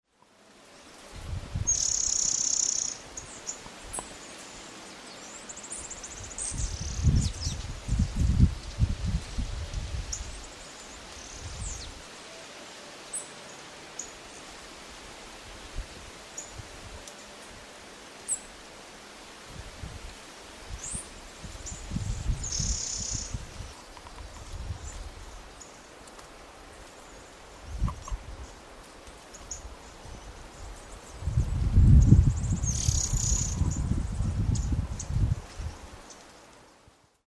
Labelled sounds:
Cinnamon Flycatcher (Pyrrhomyias cinnamomeus)
- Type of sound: call, song
- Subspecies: pyrrhopterus
- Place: Parque Universitario (PUEAR), Universidad Nacional de Loja, Loja, Ecuador
- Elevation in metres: 2300
- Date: 2012-09-08 10:00